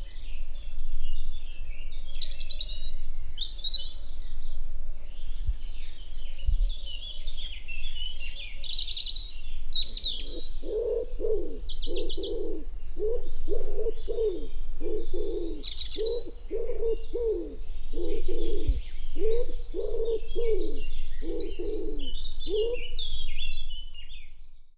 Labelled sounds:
Common Wood Pigeon (Columba palumbus)
- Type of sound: song